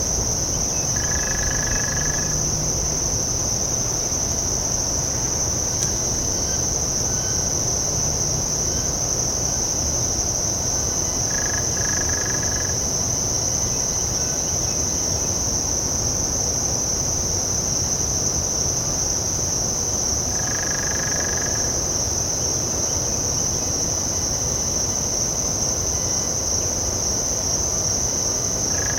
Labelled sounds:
Hairy Woodpecker (Leuconotopicus villosus)
- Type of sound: drumming
- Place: Ernest Oros Nature Preserve, Avenel, New Jersey, United States
- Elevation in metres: 0
- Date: 2020-09-01 07:30